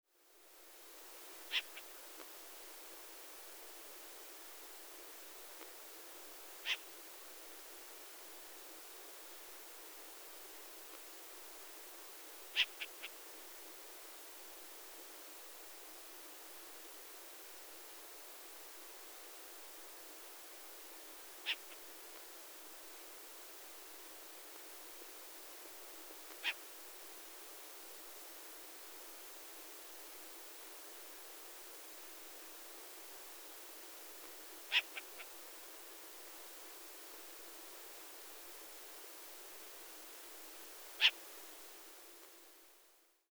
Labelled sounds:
Short-eared Owl (Asio flammeus)
- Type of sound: alarm call
- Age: adult
- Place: Hornborgasjön, Västra Götaland, Sweden
- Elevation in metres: 120
- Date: 1973-06-20 00:00
- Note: the recording is increased by 12 db